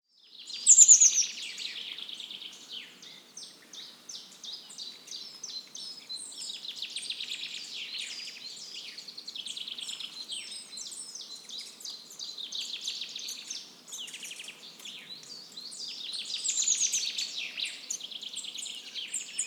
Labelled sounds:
Eurasian Blue Tit (Cyanistes caeruleus)
- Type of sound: call
- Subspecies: raddei
- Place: Darkesh, Maneh Va Samalqan, North Khorasan Province, Iran
- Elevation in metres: 1600
- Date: 2022-04-30 09:30